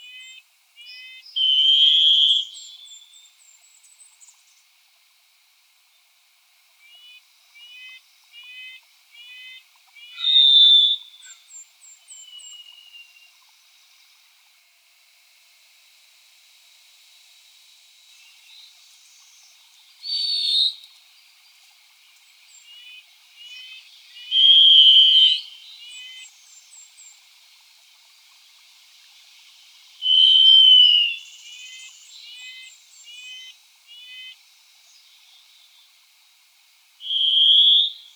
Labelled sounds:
Varied Thrush (Ixoreus naevius)
- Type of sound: song